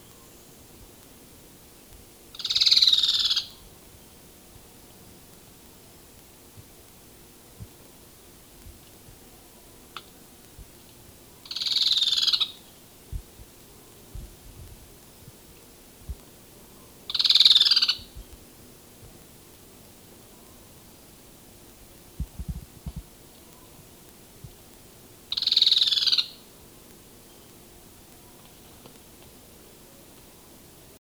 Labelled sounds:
Striped Treehunter (Thripadectes holostictus)
- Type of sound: song